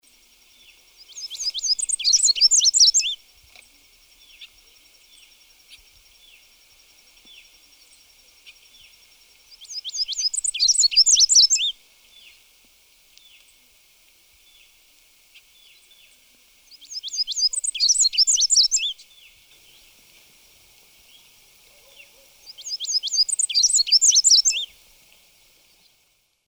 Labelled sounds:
Yellow-bellied Seedeater (Sporophila nigricollis)
- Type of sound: song
- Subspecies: olivacea
- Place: Pichincha: Tandayapa ridge 3 km SSW Tandayapa, Ecuador
- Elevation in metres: 1800